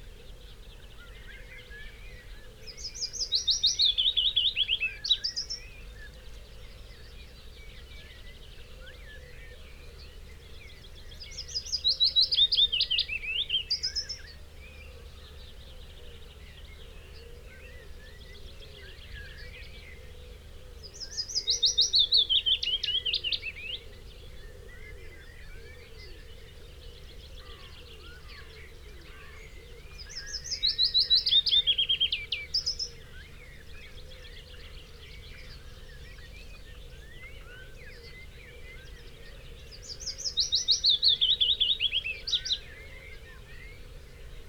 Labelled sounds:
Willow Warbler (Phylloscopus trochilus)
- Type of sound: song